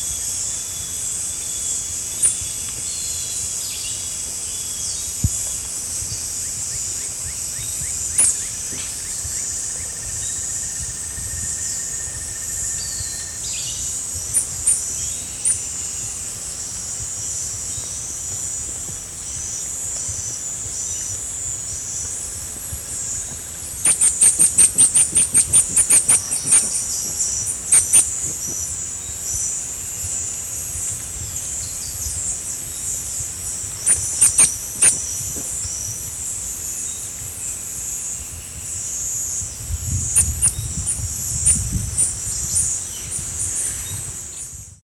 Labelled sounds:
Scarlet-breasted Dacnis (Dacnis berlepschi)
- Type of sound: call